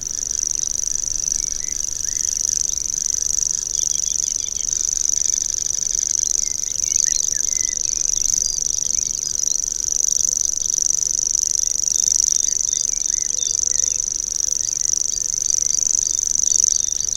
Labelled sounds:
Sedge Warbler (Acrocephalus schoenobaenus)
- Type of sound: song